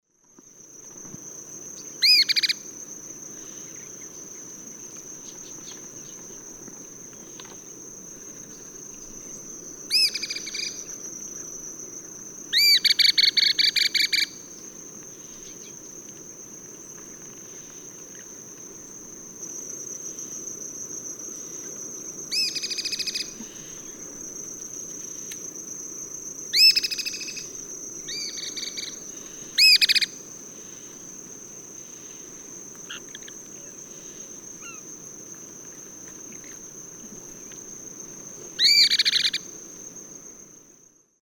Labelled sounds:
Cliff Flycatcher (Hirundinea ferruginea)
- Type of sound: song, songs
- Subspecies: sclateri
- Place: Napo: km 11.6 Narupa-Loreto road, Ecuador
- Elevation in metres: 1350